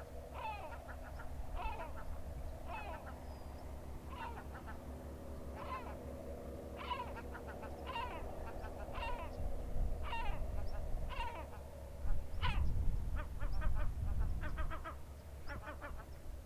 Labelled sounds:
Great Black-backed Gull (Larus marinus)
- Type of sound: alarm call